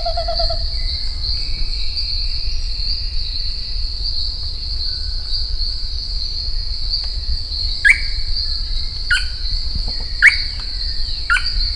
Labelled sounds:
Slaty Bristlefront (Merulaxis ater)
- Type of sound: call